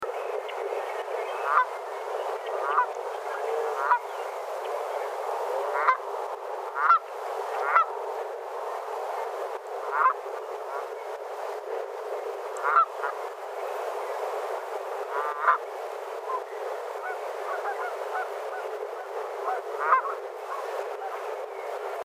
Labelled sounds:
Canada Goose (Branta canadensis)
- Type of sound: call
- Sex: female, male
- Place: Laramie, Albany, Wyoming, United States
- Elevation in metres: 2200
- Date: 2013-03-17 09:00